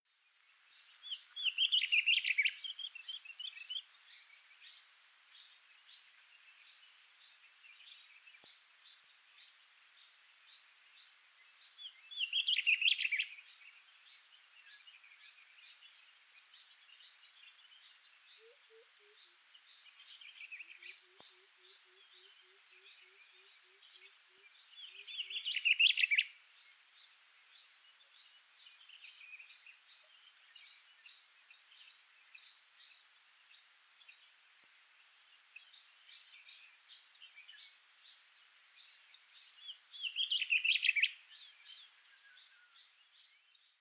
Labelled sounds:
Whistling Cisticola (Cisticola lateralis)
- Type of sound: song
- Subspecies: lateralis
- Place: Plateau NE of Coyah, Guinea
- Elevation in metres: 260
- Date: 2016-09-03 14:30
- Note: Common on the plateau